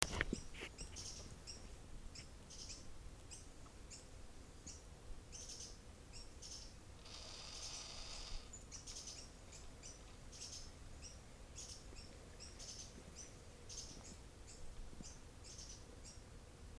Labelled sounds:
White-lored Warbler (Myiothlypis conspicillata)
- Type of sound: call
- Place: RNA El Dorado, Sierra de Santa Marta, Magdalena, Colombia
- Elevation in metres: 1800
- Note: Squeaking noises of this species (repetitive sharper call is violetear)